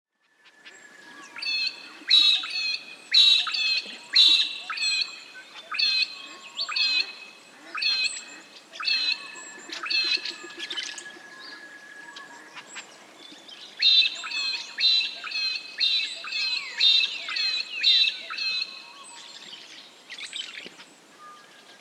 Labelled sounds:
Magpie-lark (Grallina cyanoleuca)
- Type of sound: duet, song
- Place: Mount Wood Homestead area, Sturt NP, New South Wales, Australia
- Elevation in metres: 130
- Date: 2020-08-29 09:00